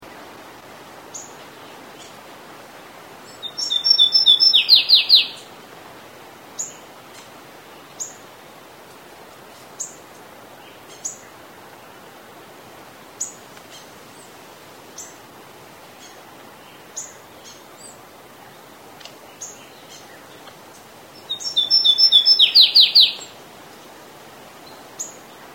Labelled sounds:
Flavescent Warbler (Myiothlypis flaveola)
- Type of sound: call, song
- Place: Botanical garden of Santa Cruz, Santa Cruz, Bolivia
- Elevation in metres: 350
- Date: 1995-10-28 7:30
- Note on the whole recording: Calls may be of Golden-crowned Warbler (B. culicivorus) or of Silver-beaked Tanager (Ramphocelus carbo)